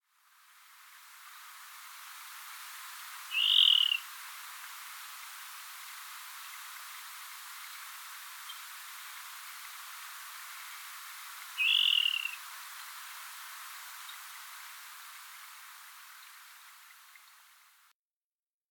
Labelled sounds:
Water Rail (Rallus aquaticus)
- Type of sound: flight call
- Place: Hägendorf, Olten, Solothurn, Switzerland
- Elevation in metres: 500
- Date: 2017-03-19 21:55